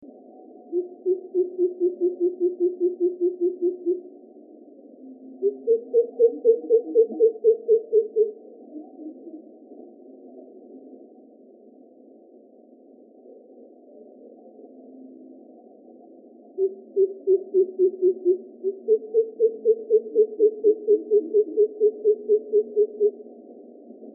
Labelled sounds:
Greater Coucal (Centropus sinensis)
- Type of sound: call, song
- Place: Aldona, North Goa, Goa, India
- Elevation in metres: 0
- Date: 2012-07-01 12:47
- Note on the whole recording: More than one bird